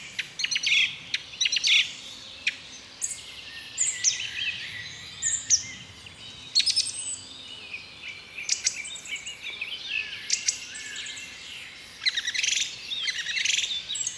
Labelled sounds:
Song Thrush (Turdus philomelos)
- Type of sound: song